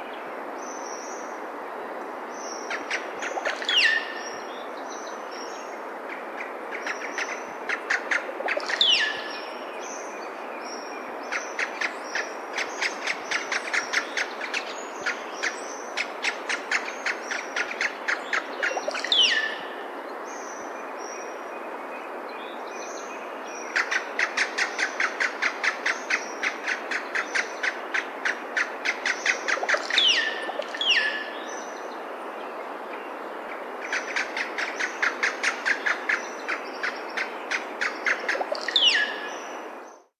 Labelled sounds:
Russet-backed Oropendola (Psarocolius angustifrons)